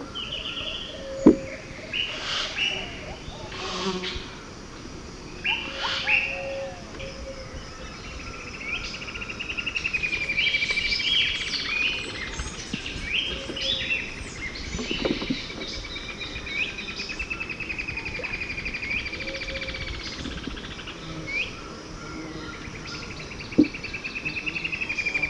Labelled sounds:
Straight-billed Woodcreeper (Dendroplex picus)
- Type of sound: song